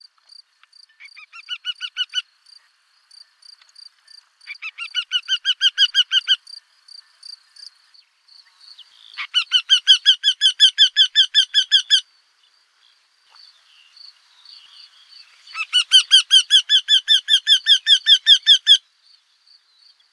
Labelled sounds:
Eurasian Wryneck (Jynx torquilla)
- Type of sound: song
- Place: Comuna Jurilovca, Județul Tulcea, Romania
- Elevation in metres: 70
- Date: 2014-06-24 18:00